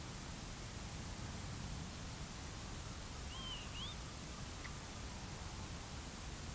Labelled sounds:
Northern Lapwing (Vanellus vanellus)
- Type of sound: call, flight call, nocturnal flight call
- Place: Filey, North Yorkshire, England, United Kingdom
- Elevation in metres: 40
- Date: 2022-05-17 02:28